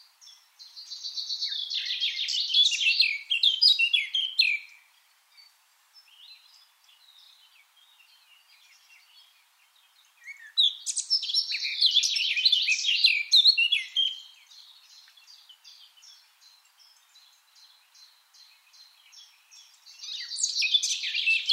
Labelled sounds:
Eurasian Blackcap (Sylvia atricapilla)
- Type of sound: song